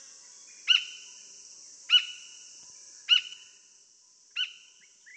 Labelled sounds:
Laced Woodpecker (Picus vittatus)
- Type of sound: call
- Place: Choam Ksant, Preah Vihear, Cambodia
- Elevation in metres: 110
- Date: 2015-03-07 10:00